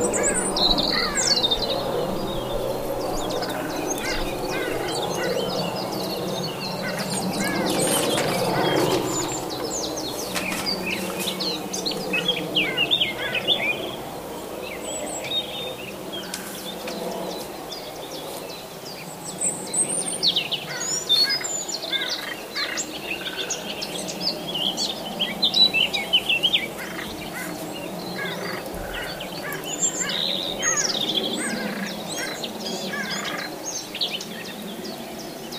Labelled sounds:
Eurasian Jay (Garrulus glandarius)
- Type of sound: call